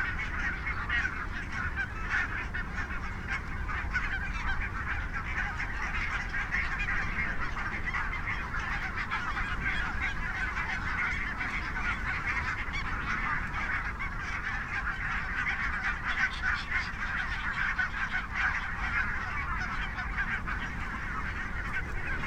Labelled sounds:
Barnacle Goose (Branta leucopsis)